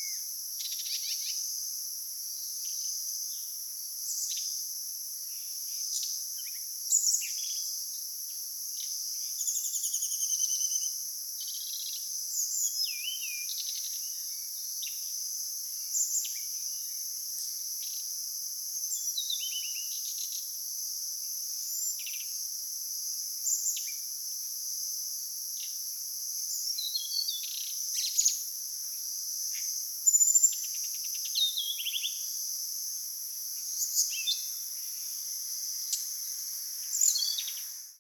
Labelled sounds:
Hill Blue Flycatcher (Cyornis whitei)